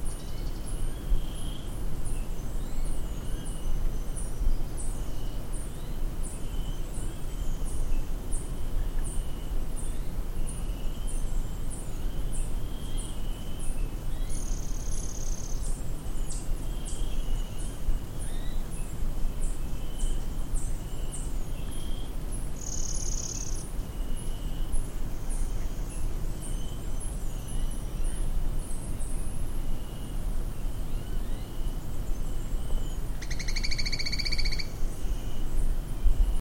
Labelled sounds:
Black-throated Tody-Tyrant (Hemitriccus granadensis)
- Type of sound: song